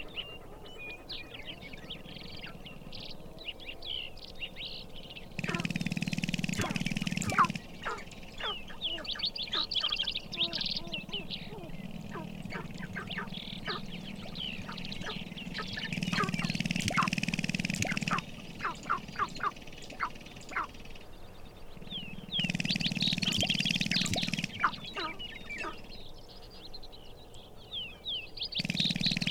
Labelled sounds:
Sharp-tailed Grouse (Tympanuchus phasianellus)